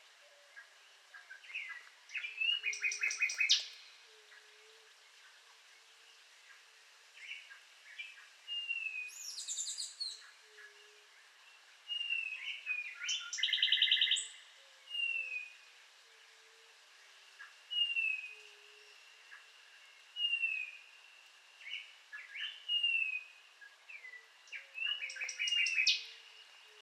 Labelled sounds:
Sinaloa Wren (Thryophilus sinaloa)
- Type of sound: song